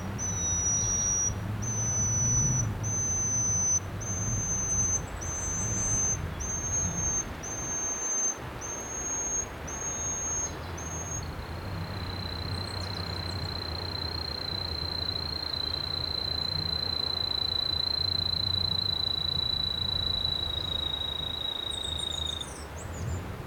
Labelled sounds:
Yellow-bellied Bush Warbler (Horornis acanthizoides)
- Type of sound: song